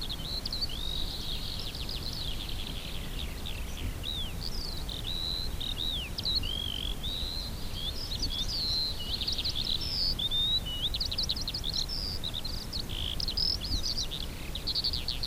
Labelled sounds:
Eurasian Skylark (Alauda arvensis)
- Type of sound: song